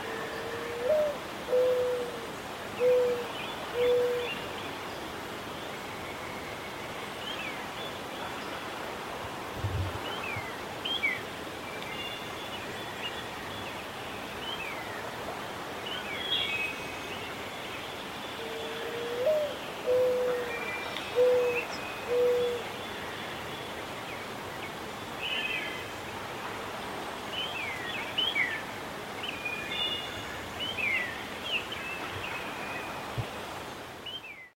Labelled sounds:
Mourning Dove (Zenaida macroura)
- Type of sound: song